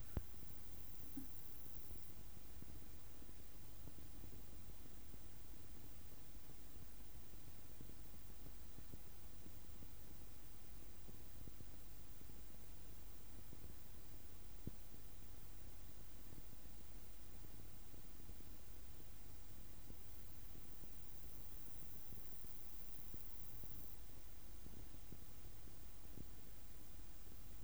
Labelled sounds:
Whitish Meadow Katydid (Conocephalus albescens)
- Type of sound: calling song
- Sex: male
- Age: adult
- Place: New South Wales, Sydney, Australia
- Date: 1983-01-17
- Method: studio recording
- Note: Filename: coal8205_125.wav; light: position-detection lamp?; recorder: Racal; microphone: B&K 1/2 (oder 1/4?); tape no.: R82-5; Tier in Drosophila-Glas singend